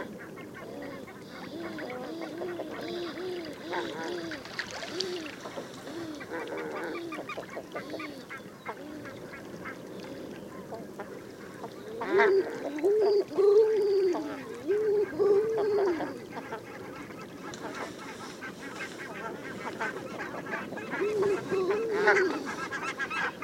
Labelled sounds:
King Eider (Somateria spectabilis)